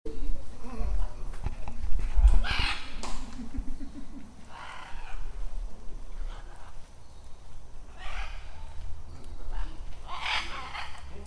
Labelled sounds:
Scarlet Macaw (Ara macao)
- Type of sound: call
- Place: The Lodge at Pico Bonito, Honduras
- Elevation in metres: 360
- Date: 2014-10-15 07:30